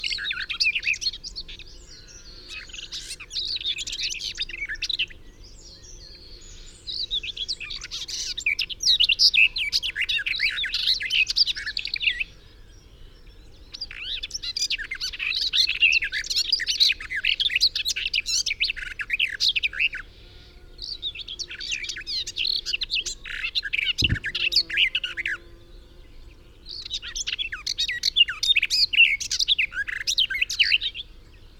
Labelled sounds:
Garden Warbler (Sylvia borin)
- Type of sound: song
- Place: Ryedale District (near Helperthorpe), North Yorkshire, England, United Kingdom
- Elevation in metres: 80
- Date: 2010-05-22 06:10